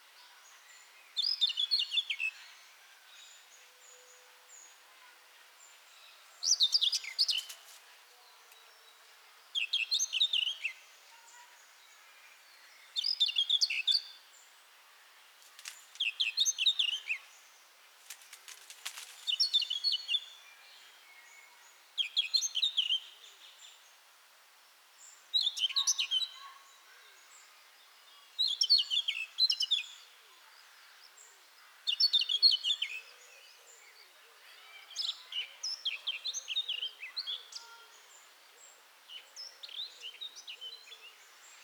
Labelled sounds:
Common Whitethroat (Curruca communis)
- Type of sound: song